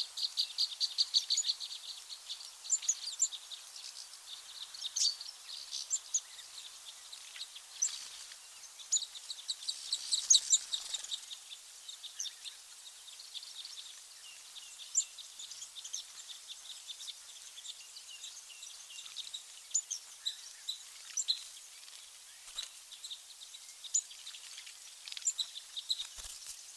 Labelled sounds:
Red Crossbill (Loxia curvirostra)